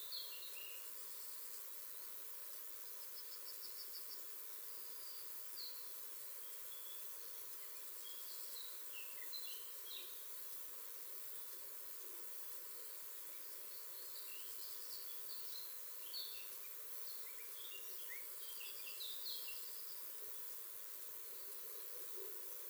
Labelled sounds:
Eurasian Blackcap (Sylvia atricapilla)
- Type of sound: song